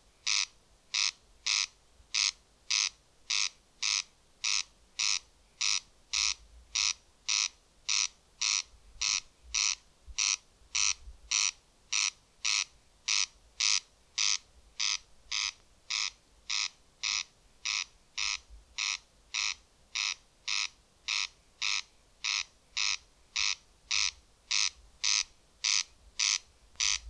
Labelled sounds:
Corn Crake (Crex crex)
- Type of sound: song